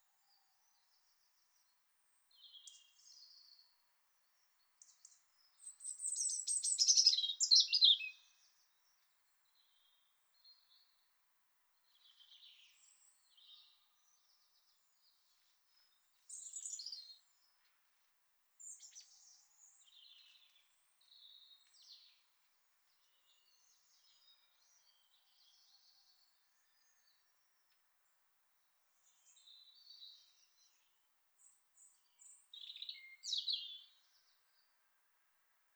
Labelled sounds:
European Robin (Erithacus rubecula)
- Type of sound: song